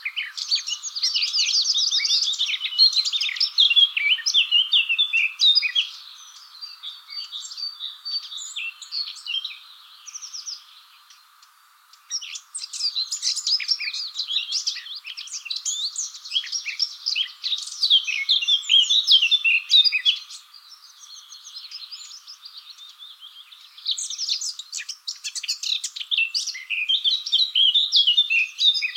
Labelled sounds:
Eurasian Blackcap (Sylvia atricapilla)
- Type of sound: song